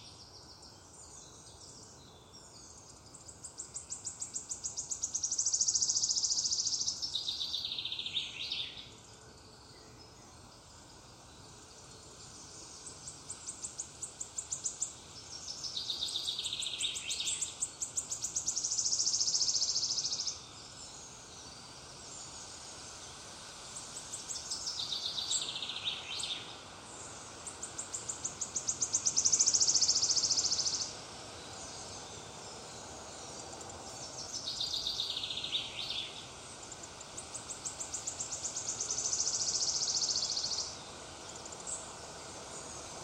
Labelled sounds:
Wood Warbler (Phylloscopus sibilatrix)
- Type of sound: song